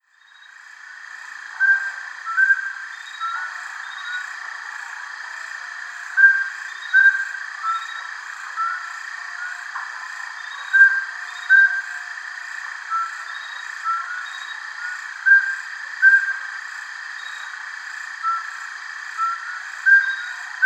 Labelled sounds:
Mountain Scops Owl (Otus spilocephalus)
- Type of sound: song
- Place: Back to Nature Eco Resort - Pokhara, Kaski, Gandaki Province, Nepal
- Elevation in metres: 1030
- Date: 2023-10-31 18:39